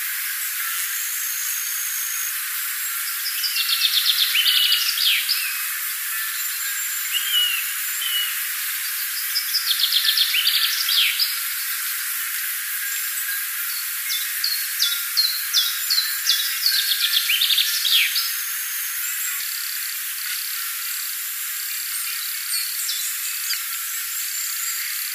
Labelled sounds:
Common Buzzard (Buteo buteo)
- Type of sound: call